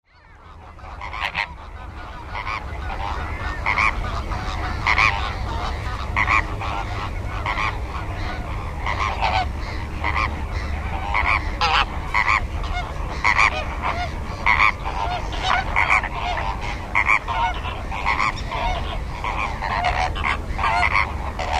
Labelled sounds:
Greater Flamingo (Phoenicopterus roseus)
- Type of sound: call
- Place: Comacchio (near Lido degli Estensi), Provincia di Ferrara, Emilia-Romagna, Italy
- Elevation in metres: 0
- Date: 2018-04-22 08:30